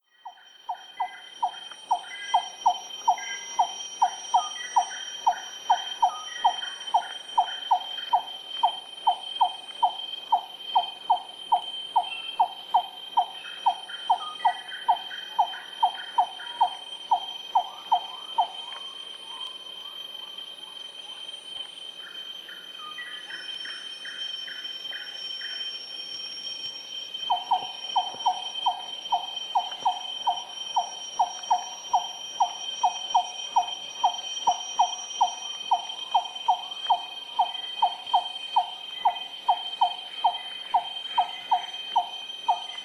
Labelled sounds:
Red-throated Barbet (Psilopogon mystacophanos)
- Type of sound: song
- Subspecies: mystacophanos
- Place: Taman Negara National Park, Malaysia
- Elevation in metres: 110
- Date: 1988-02-29 09:30